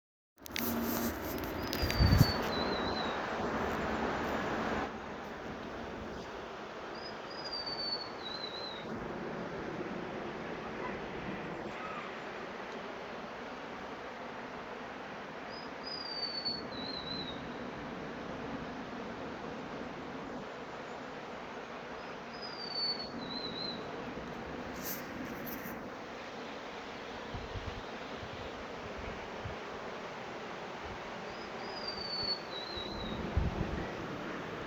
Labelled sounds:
Buff-breasted Mountain Tanager (Dubusia taeniata)
- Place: Santospamba - Tres cascadas (Guamaní) (near Quito), Distrito Metropolitano de Quito, Pichincha, Ecuador
- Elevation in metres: 3310
- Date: 2021-07-17 10:00